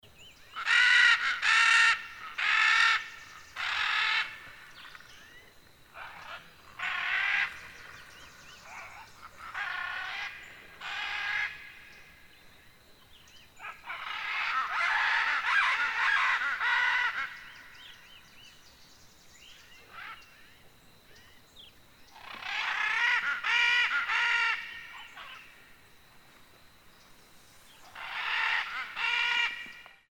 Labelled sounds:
Military Macaw (Ara militaris)
- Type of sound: song
- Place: El Tuito, Jalisco, Mexico
- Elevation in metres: 1400
- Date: 2011-11-17 07:00